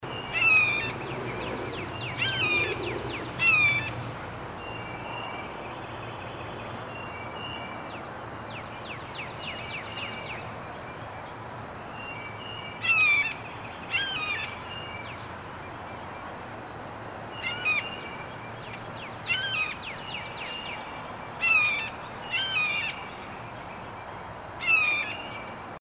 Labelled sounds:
Red-shouldered Hawk (Buteo lineatus)
- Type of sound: call
- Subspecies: extimus
- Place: Sugarbush Dr, Holiday, Pasco, Florida, United States
- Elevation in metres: 0
- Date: 2013-04-03 08:00